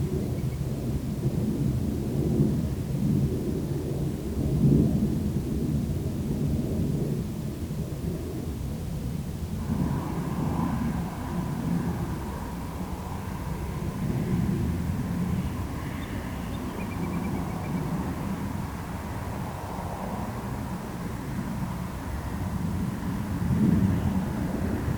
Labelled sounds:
Little Grebe (Tachybaptus ruficollis)
- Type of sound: nocturnal flight call